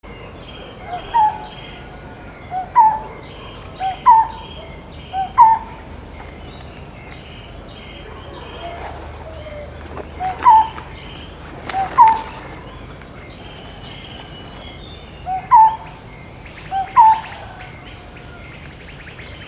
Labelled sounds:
Lineated Barbet (Psilopogon lineatus)
- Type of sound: song
- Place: Lăk, Đắk Lắk, Vietnam
- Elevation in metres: 500
- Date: 2015-12-27 09:00